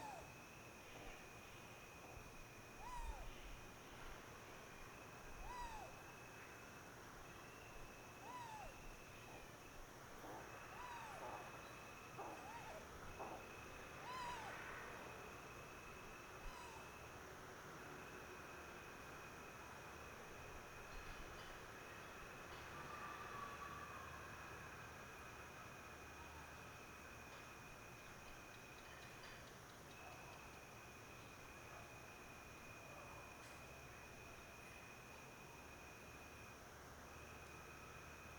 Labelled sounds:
Collared Scops Owl (Otus lettia)